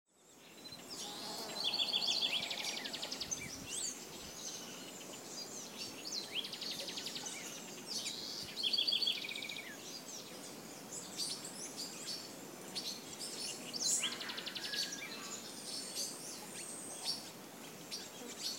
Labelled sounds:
House Wren (Troglodytes aedon)
- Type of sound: song
- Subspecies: albicans
- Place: ACM Riberas del Zamora, Limón Indanza, Morona Santiago, Ecuador
- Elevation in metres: 650
- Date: 2014-01-22 08:00